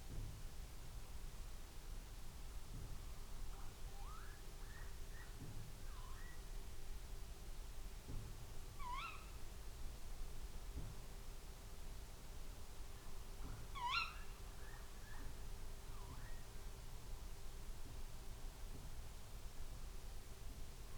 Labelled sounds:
Tawny Owl (Strix aluco)
- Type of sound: call